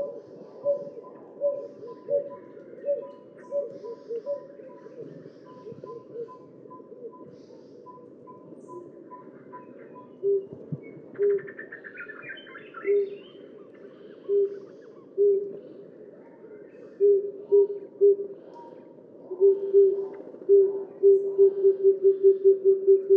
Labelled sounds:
Tambourine Dove (Turtur tympanistria)